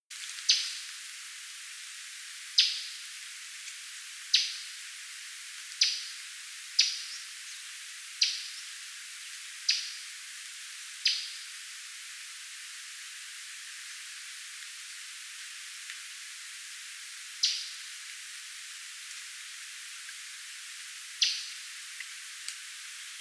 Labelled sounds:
Evergreen Forest Warbler (Bradypterus lopezi)
- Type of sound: call
- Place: Nyamigado camp (and day trips from here), Mafwemiro forest, Mpwapwa, Dodoma Region, Tanzania
- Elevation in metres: 2001
- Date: 2019-06-14 14:01